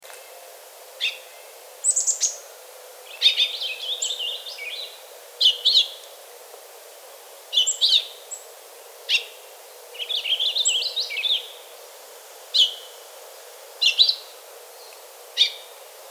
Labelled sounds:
Purple Finch (Haemorhous purpureus)
- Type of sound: call, song
- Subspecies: purpureus
- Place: Moose Bog Road, Essex Co., Vermont, United States
- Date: 2007-03-14 09:00